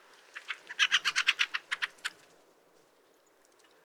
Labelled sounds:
Fieldfare (Turdus pilaris)
- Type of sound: flight call
- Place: Greifswalder Oie, Mecklenburg-Vorpommern, Germany
- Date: 2010-12-21